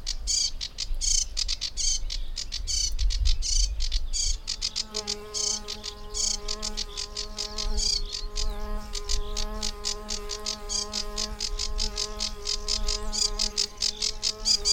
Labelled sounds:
Sedge Warbler (Acrocephalus schoenobaenus)
- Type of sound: song